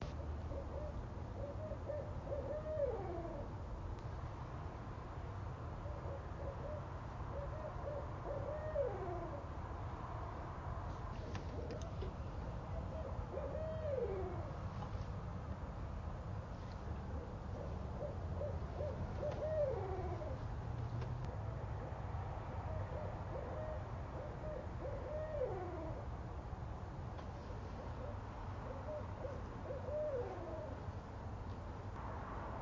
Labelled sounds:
Barred Owl (Strix varia)
- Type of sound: call
- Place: Portland, Multnomah County, Oregon, United States
- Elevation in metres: 60
- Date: 2018-02-07 19:30